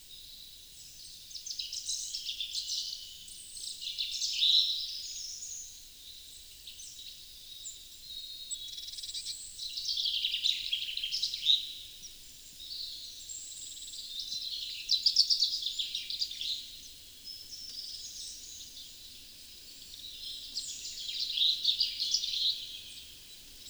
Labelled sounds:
Common Chaffinch (Fringilla coelebs)
- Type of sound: song